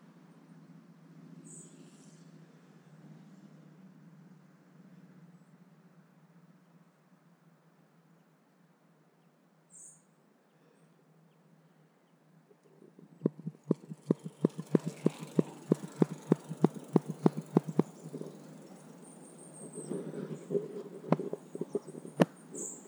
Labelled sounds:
Common Blackbird (Turdus merula)
- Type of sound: call
- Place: Bobingen / Schwettinger -in Bayern, Germany
- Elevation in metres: 516
- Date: 2022-10-18